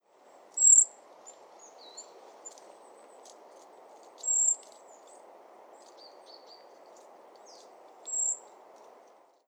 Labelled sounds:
Eurasian Treecreeper (Certhia familiaris)
- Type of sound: call
- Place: Holmögadd, Västerbottens län, Sweden
- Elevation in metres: 0
- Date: 2019-09-25 07:00